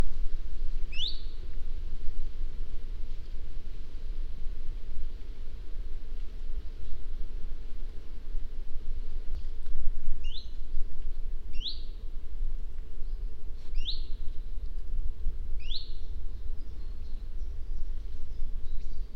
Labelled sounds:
Common Chiffchaff (Phylloscopus collybita)
- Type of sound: call
- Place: Arrondissement de Dinant (near Beauraing), Namur, Wallonia, Belgium
- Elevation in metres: 380
- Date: 2023-09-30 13:00